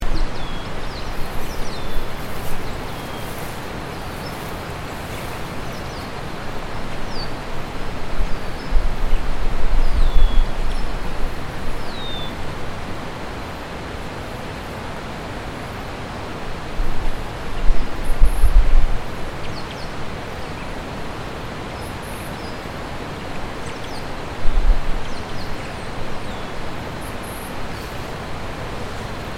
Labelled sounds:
Red-bellied Grackle (Hypopyrrhus pyrohypogaster)
- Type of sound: call
- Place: La Estrella, Antioquia, Colombia
- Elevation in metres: 2100
- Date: 2017-07-05 16:00
- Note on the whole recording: Same flock as XC46569, but in a different location in the forest in this case near to the edge foraging on fruiting trees on canopy